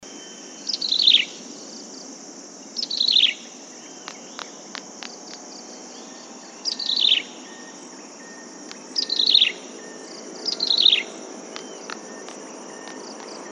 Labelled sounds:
Yellow-bellied Prinia (Prinia flaviventris)
- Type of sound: song
- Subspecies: latrunculus
- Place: Semenggoh forest reserve, Sarawak, Malaysia
- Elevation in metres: 40
- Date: 2014-02-15 08:27
- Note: This track contains the mechanical (wing?) noise often made by prinias during a short flight. Same bird as XC189649, XC189650. or its mate